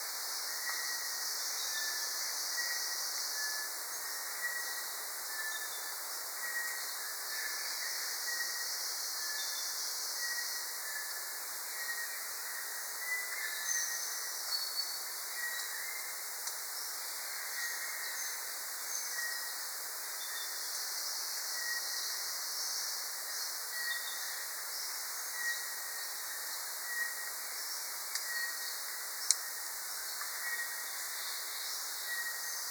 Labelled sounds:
Dark Batis (Batis crypta)
- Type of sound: call
- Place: Dibililo camp, Mafwemiro forest, Mpwapwa, Dodoma Region, Tanzania
- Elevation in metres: 1972
- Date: 2019-06-09 07:15